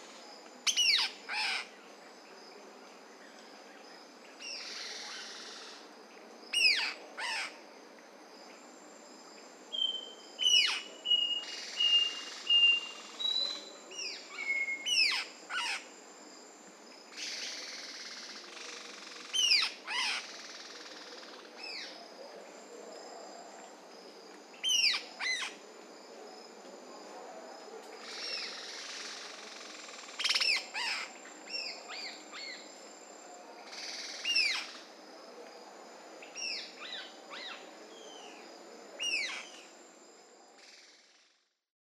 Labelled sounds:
East Amazonian Fire-eye (Pyriglena leuconota)